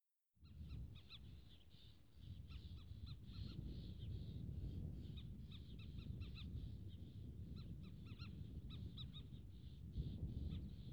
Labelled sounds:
Little Owl (Athene noctua)
- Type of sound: call
- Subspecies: noctua
- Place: Vale Gonçalinho, Castro Verde, Beja, Portugal
- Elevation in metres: 190
- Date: 2017-07-17 15:00